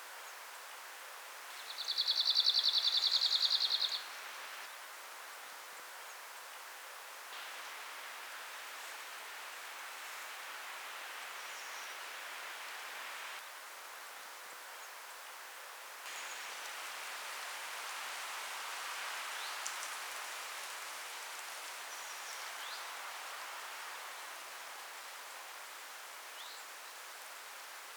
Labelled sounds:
Arctic Warbler (Phylloscopus borealis)
- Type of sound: song
- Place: Rechka Mishiha village at Baikal Ringing Station, Tankhoy, Irkutsk, Russian Federation
- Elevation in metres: 461
- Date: 2018-05-27 07:08